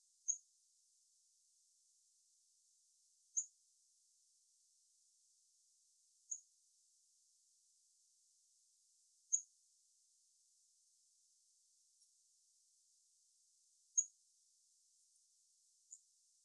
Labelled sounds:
Ashy-throated Warbler (Phylloscopus maculipennis)
- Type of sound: call
- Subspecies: maculipennis
- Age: adult
- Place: Sơn Bình, Tam Đường District, Lai Chau, Vietnam
- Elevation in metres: 1900
- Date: 2023-11-17 08:00